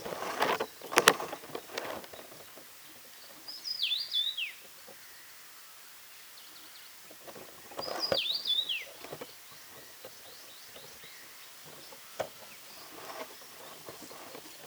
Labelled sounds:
Common Rosefinch (Carpodacus erythrinus)
- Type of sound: song